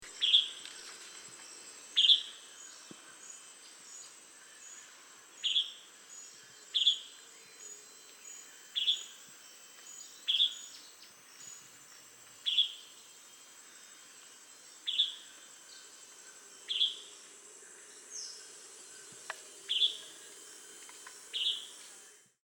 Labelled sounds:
White-breasted Wood Wren (Henicorhina leucosticta)
- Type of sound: call
- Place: Pipeline road, Panama
- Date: 2015-02-25 9:00